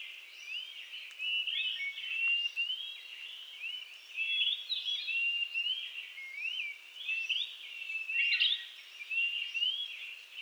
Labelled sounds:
Greater Pewee (Contopus pertinax)
- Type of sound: dawn song